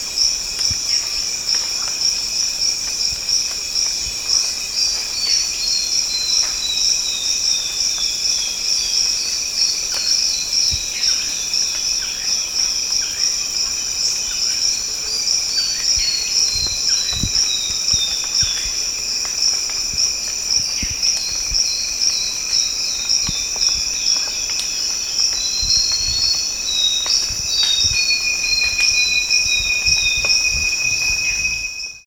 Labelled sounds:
Cinnamon Neopipo (Neopipo cinnamomea)
- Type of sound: song